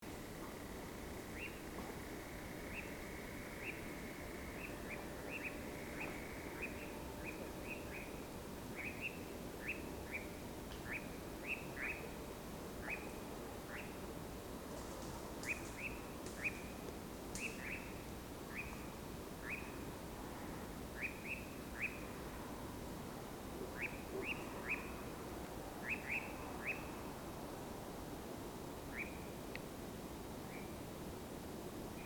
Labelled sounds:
European Nightjar (Caprimulgus europaeus)
- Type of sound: flight call
- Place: Bukowno, Olkusz County, Lesser Poland Voivodeship, Poland
- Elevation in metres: 320
- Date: 2012-05-18 21:30